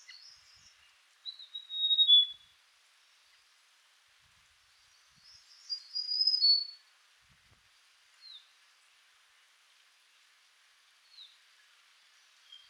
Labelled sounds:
Mountain Tailorbird (Phyllergates cucullatus)
- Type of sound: song